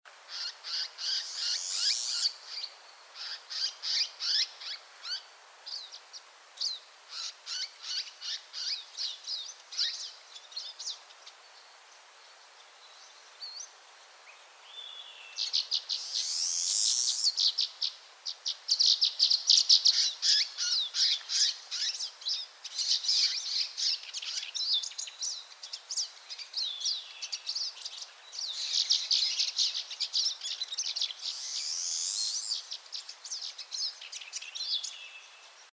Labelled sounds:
Violet-green Swallow (Tachycineta thalassina)
- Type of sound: call
- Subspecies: thalassina
- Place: La Corona Arriba, Sierra San Pedro Martir, Baja California, Mexico
- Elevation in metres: 2300
- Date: 2001-06-15 06:55
- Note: includes fuss calls; 2nd recording of these birds